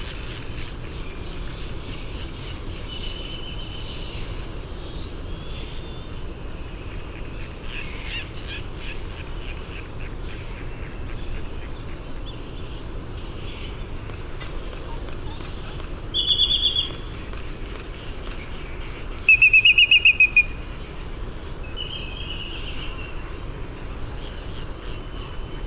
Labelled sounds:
Laysan Albatross (Phoebastria immutabilis)
- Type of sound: call